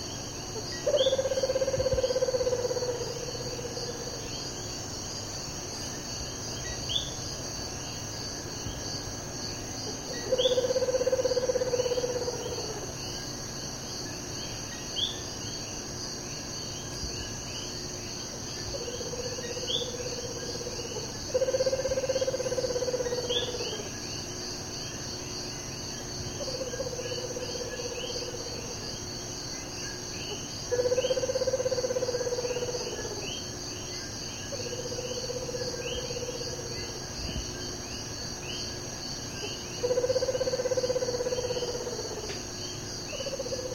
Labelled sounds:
Puerto Rican Owl (Gymnasio nudipes)
- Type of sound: call